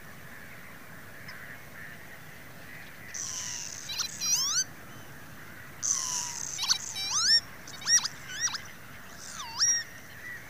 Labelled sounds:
Northern Lapwing (Vanellus vanellus)
- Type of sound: nocturnal flight call, song
- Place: Tacumshin Lake (East End), County Wexford, Ireland
- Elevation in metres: 0
- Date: 2022-04-17 03:30